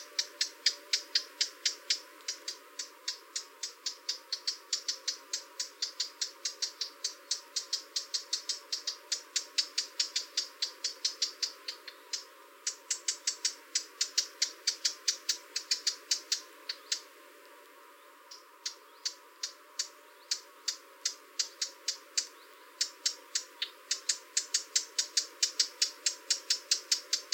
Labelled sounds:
Eurasian Blackcap (Sylvia atricapilla)